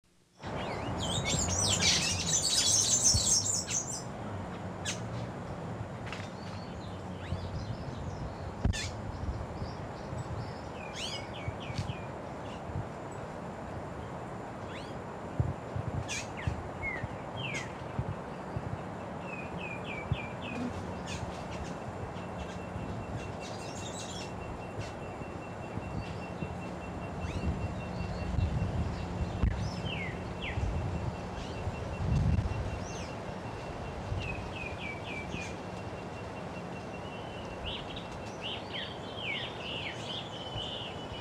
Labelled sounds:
Blue-grey Tanager (Thraupis episcopus)
- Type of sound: song
- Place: Arbalaez (Cundinamarca), en la finca El Placer, Colombia
- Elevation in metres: 1950
- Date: 2005-11-18 10:11
- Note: grupo de Thrupis episcopus, forrajeando en arboles frutales